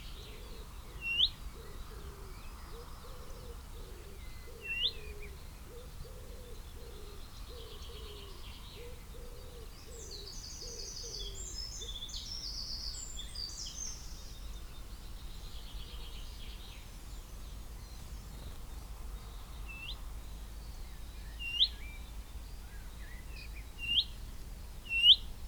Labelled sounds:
Willow Warbler (Phylloscopus trochilus)
- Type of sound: call